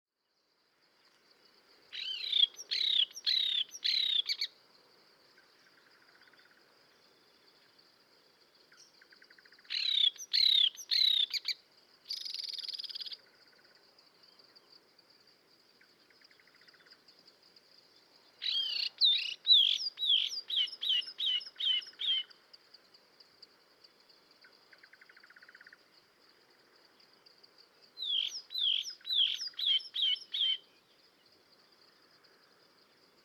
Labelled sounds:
Littoral Rock Thrush (Monticola imerina)
- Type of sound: song
- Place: Anakao Ocean Lodge, Madagascar
- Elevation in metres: 10
- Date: 2015-11-07 04:39